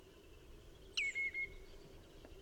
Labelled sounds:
Common Redshank (Tringa totanus)
- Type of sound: flight call
- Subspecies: robusta
- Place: Southern Region, Iceland
- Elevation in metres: 100
- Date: 2017-06-29 05:30